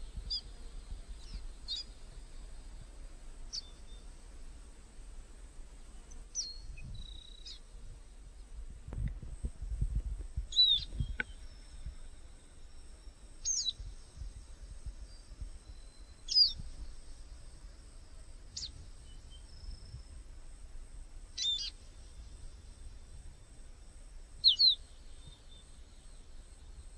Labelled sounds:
Pearly-bellied Seedeater (Sporophila pileata)
- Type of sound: song